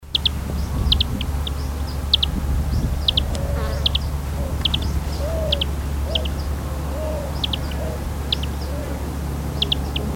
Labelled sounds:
Many-colored Chaco Finch (Saltatricula multicolor)
- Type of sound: call
- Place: La Rioja: 2.4 km SW Puerto Alegre, Argentina
- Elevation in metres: 410
- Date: 2019-10-31 17:05